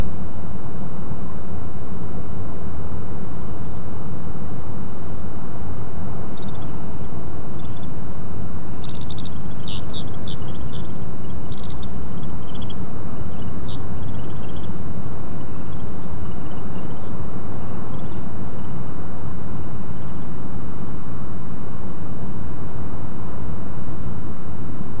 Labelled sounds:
Snow Bunting (Plectrophenax nivalis)
- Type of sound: flight call
- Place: Tory Island, County Donegal, County Donegal, Ireland
- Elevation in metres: 10
- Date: 2021-10-13 08:30